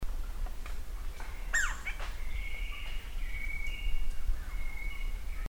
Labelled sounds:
Chestnut-colored Woodpecker (Celeus castaneus)
- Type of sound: call
- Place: Chan Chich lodge, Belize
- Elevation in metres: 140
- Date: 2019-03-07 10:37